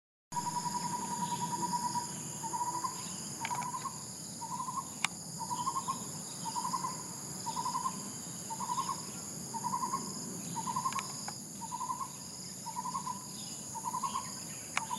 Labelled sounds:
Lineated Barbet (Psilopogon lineatus)
- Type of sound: song
- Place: Bukit Brown, Singapore
- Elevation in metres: 30
- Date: 2016-06-13 18:30